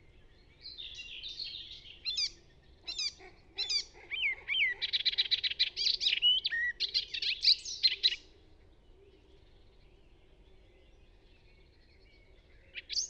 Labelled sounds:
Icterine Warbler (Hippolais icterina)